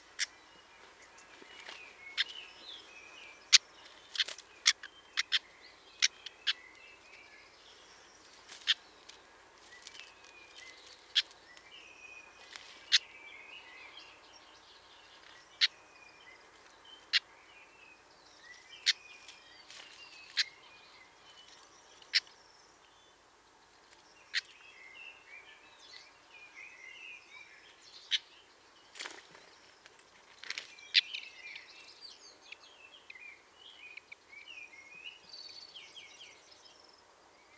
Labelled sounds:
Marmora's Warbler (Curruca sarda)
- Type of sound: alarm call
- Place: Rogliano, Haute-Corse, Corse, France
- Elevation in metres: 0
- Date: 2019-04-13 07:00